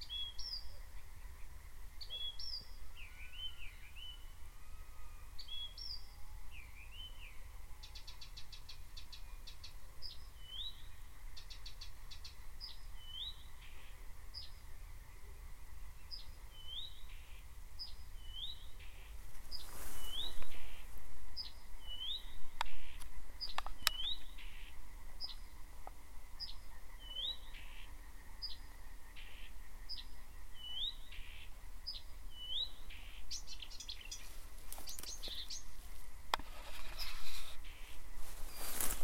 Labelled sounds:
Blyth's Reed Warbler (Acrocephalus dumetorum)
- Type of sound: song